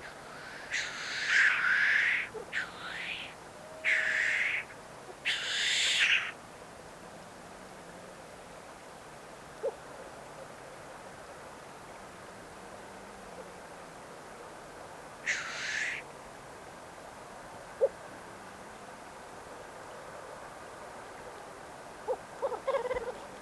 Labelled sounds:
Black Grouse (Lyrurus tetrix)